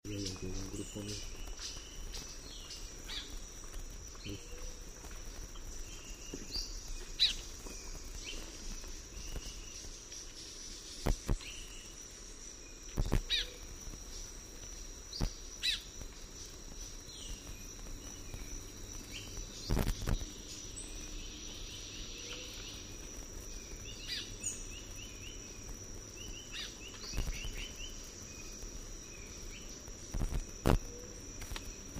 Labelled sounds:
Crimson-backed Tanager (Ramphocelus dimidiatus)
- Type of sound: song
- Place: El canon del Rio Claro, Antioquia, Colombia
- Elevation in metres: 300
- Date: 2012-09-08 08:57